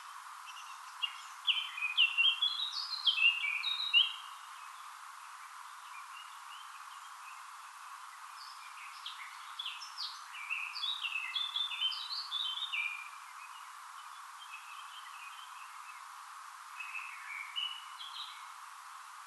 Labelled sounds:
Eurasian Blackcap (Sylvia atricapilla)
- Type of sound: song